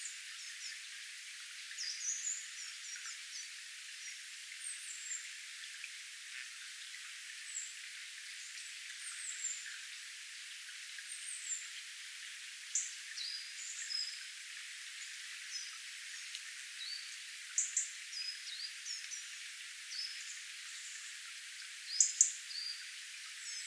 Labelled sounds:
Coal Tit (Periparus ater)
- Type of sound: call